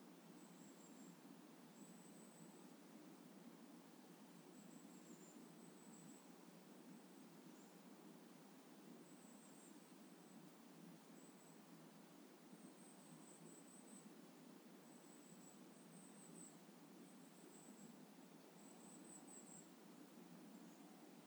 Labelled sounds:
Goldcrest (Regulus regulus)
- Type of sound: call